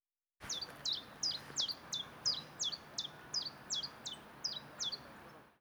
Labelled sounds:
Common Chiffchaff (Phylloscopus collybita)
- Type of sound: song
- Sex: male
- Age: adult
- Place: Poznań, Poznań, Wielkopolskie, Poland
- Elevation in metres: 70
- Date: 2023-03-21 13:30